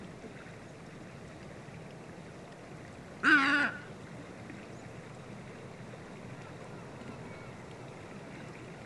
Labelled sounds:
Little Egret (Egretta garzetta)
- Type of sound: flight call, long call
- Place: Derrynafinnia, County Cork, Ireland
- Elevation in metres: 0
- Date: 2022-10-11 07:30